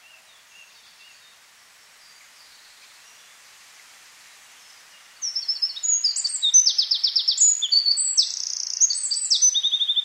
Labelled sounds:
Eurasian Wren (Troglodytes troglodytes)
- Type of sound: song